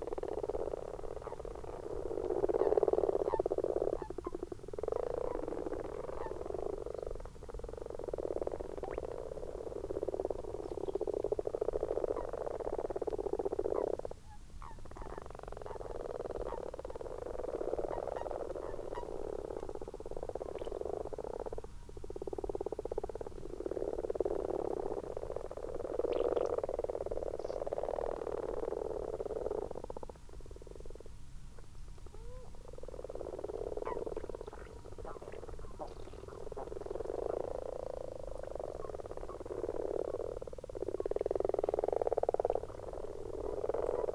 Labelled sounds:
Common Frog (Rana temporaria)
- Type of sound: advertisement call